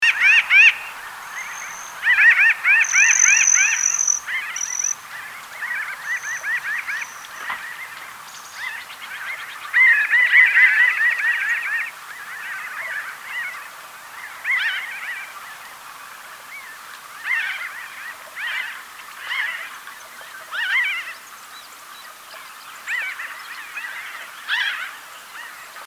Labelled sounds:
Pinyon Jay (Gymnorhinus cyanocephalus)
- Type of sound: call
- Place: Pinon, Chaffee Co, Colorado, United States
- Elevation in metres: 2300
- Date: 2015-04-20 12:12